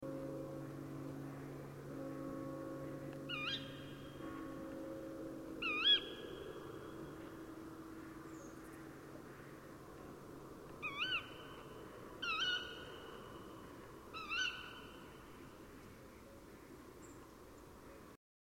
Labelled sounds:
Tawny Owl (Strix aluco)
- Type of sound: song
- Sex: female
- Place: Brénod, Ain, Auvergne-Rhône-Alpes, France
- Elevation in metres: 900
- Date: 2018-10-13 07:00